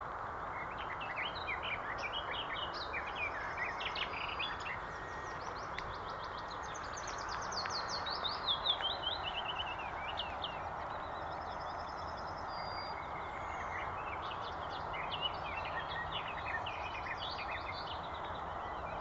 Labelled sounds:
Garden Warbler (Sylvia borin)
- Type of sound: song
- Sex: male
- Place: Cheboksary, gorod Cheboksary, Chuvashia, Russian Federation
- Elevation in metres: 150
- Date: 2013-05-14 06:30